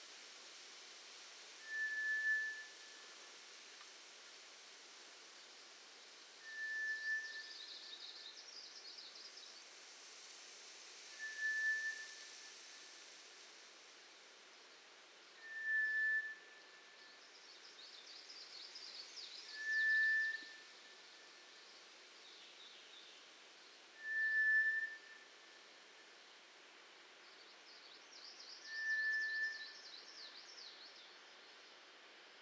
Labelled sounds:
White's Thrush (Zoothera aurea)
- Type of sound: song